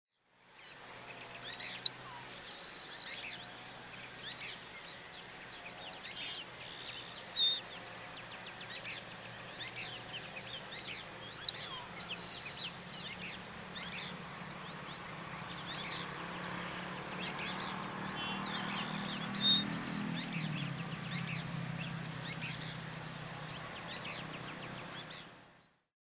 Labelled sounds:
Grassland Sparrow (Ammodramus humeralis)
- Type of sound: song
- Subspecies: humeralis
- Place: Reserva Natural Cauquitá, Colombia
- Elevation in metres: 1100
- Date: 2023-07-14 08:30